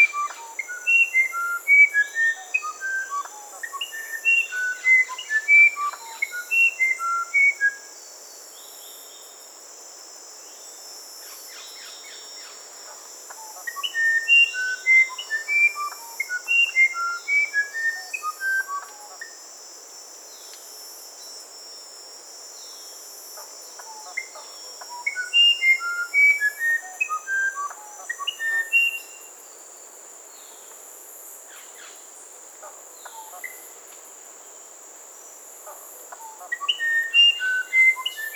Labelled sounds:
Musician Wren (Cyphorhinus arada)
- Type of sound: song